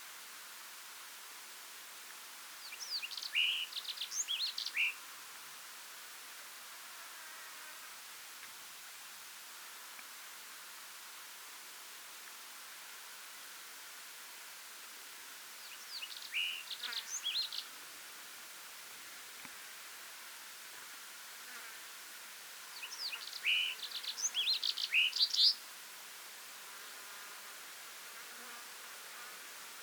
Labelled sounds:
Brimstone Canary (Crithagra sulphurata)